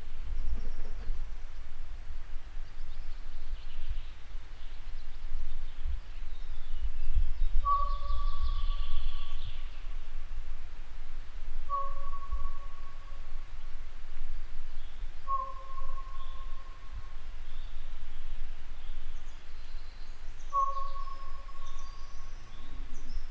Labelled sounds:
Northern Raven (Corvus corax)
- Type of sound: call